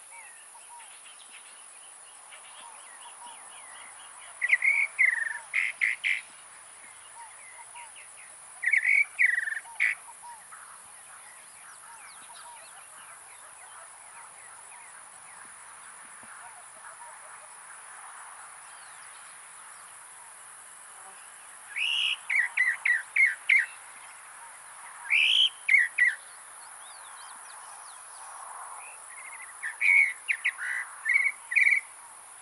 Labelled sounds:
Tropical Mockingbird (Mimus gilvus)
- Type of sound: song